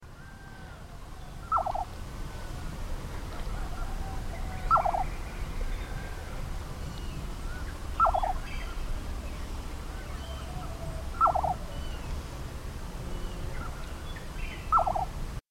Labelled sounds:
Jerdon's Nightjar (Caprimulgus atripennis)
- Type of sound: call
- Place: Manipal, India
- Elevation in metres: 117
- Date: 2012-02-29 06:00